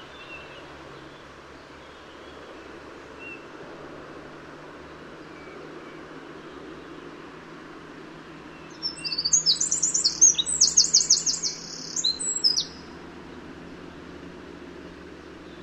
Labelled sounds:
Eurasian Wren (Troglodytes troglodytes)
- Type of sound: song